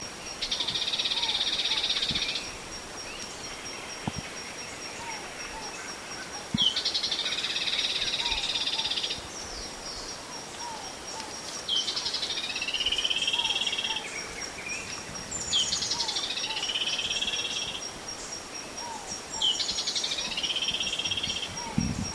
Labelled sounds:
Trilling Gnatwren (Ramphocaenus melanurus)
- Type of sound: song
- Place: El Rosario, Chinandega, Nicaragua
- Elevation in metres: 70
- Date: 2015-12-20 06:30
- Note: La Salvia